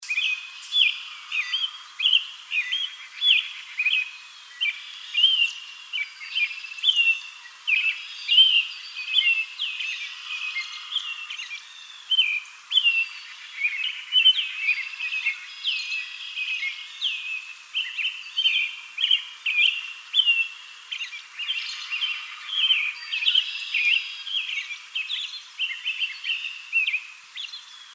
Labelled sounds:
American Robin (Turdus migratorius)
- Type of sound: song
- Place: Bald Mountain Park, South RA, Oakland County, MI, United States
- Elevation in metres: 280
- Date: 2016-04-17 07:30